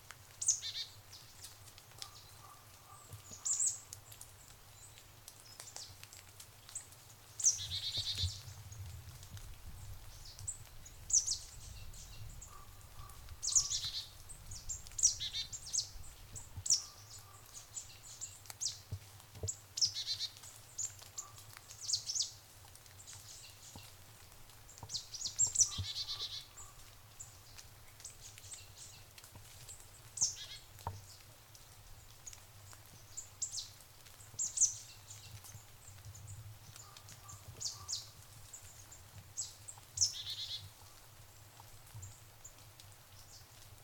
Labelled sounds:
Marsh Tit (Poecile palustris)
- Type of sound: call